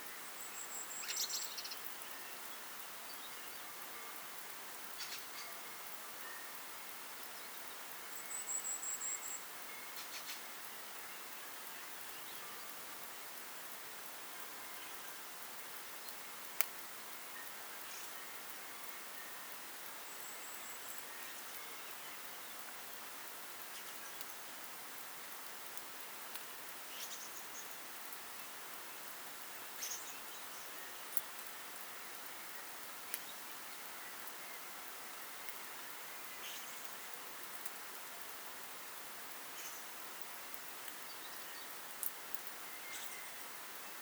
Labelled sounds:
Ring Ouzel (Turdus torquatus)